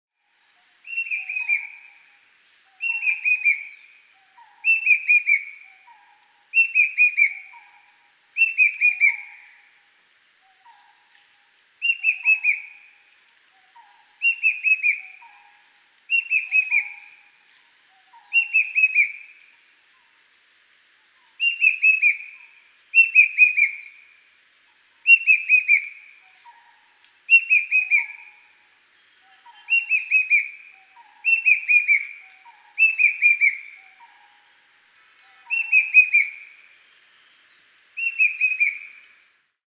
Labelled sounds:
Banded Bay Cuckoo (Cacomantis sonneratii)